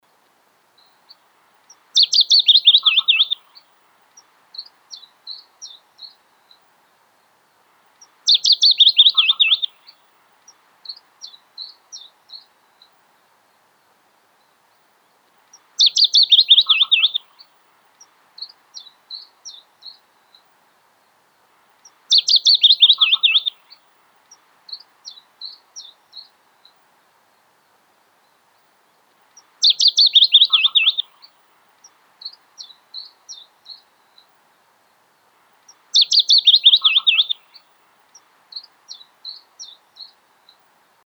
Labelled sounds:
Willow Warbler (Phylloscopus trochilus)
- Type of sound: song
- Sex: male
- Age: adult
- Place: Oost-, West- en Middelbeers, Oirschot, Noord-Brabant, Netherlands
- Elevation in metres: 23
- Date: 2021-04-02 09:58